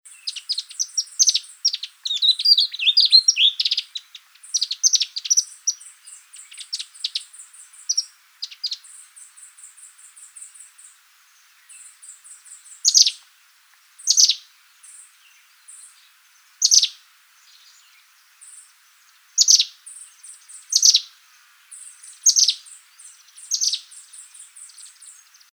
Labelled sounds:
Reunion Olive White-eye (Zosterops olivaceus)
- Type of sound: song
- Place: La Roche Ecrite Nature Reserve, Réunion, France
- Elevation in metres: 1500
- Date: 2012-11-23